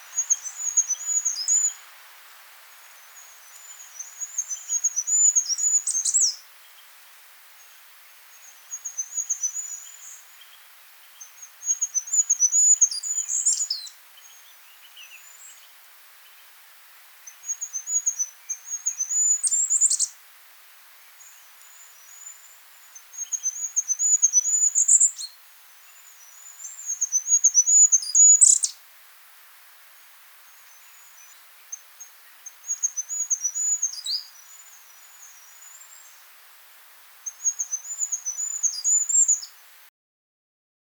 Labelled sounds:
Goldcrest (Regulus regulus)
- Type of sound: song